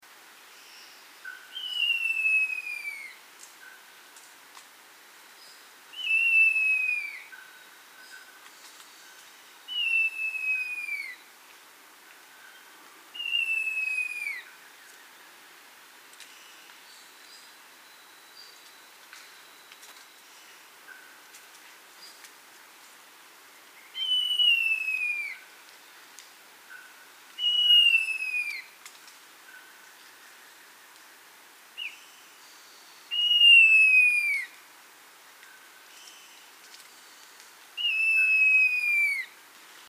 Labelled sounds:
Tufted Antshrike (Mackenziaena severa)
- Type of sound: whistle
- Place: Intervales State Park. Carmo road, Brazil
- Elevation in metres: 900
- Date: 2002-08-13 12:05